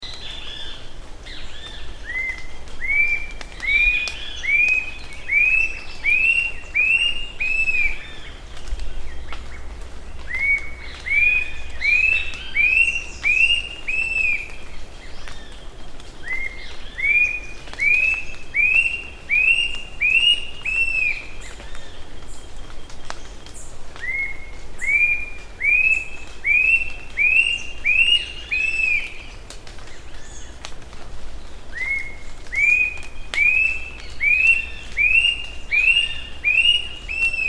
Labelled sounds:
Grey-hooded Attila (Attila rufus)
- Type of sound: song
- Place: Reserva Ecológica de Guapi Açu (REGUA), RJ, Brazil
- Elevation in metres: 30
- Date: 2014-08-06 06:46